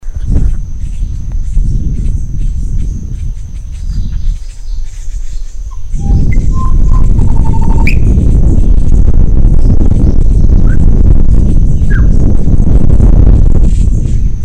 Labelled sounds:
Rufous-and-white Wren (Thryophilus rufalbus)